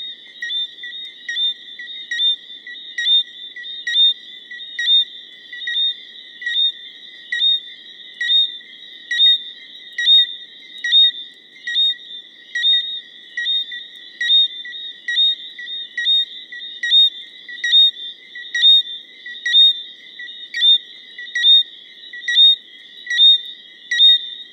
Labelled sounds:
Lesser Antillean Frog (Eleutherodactylus johnstonei)
- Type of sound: advertisement call
- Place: Dauphin, St Lucia
- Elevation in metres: 10
- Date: 2005-07-14 17:00